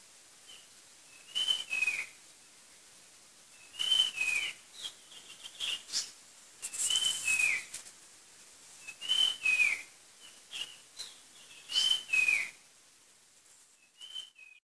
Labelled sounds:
Puff-throated Babbler (Pellorneum ruficeps)
- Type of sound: call